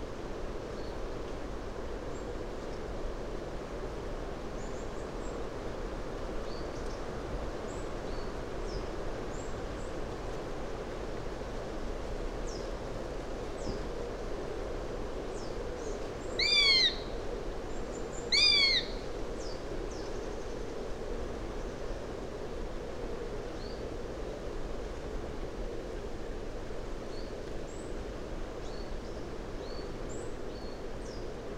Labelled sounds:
Eurasian Sparrowhawk (Accipiter nisus)
- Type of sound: begging call